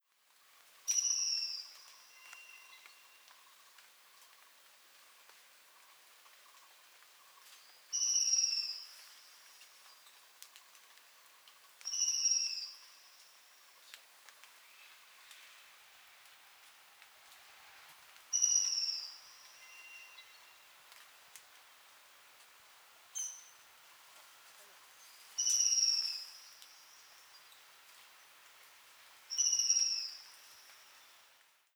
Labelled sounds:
White-browed Piculet (Sasia ochracea)
- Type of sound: song
- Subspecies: kinneari
- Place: Chongzuo, Guangxi, China
- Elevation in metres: 240
- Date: 2023-01-05 12:14